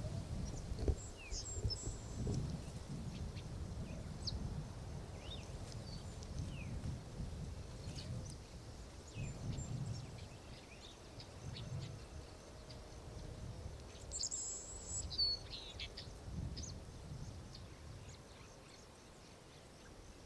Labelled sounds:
White-browed Blackbird (Leistes superciliaris)